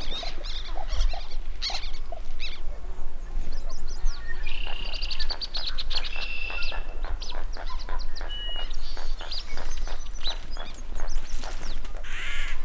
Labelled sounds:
Blåvingeand (Anas discors)
- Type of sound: call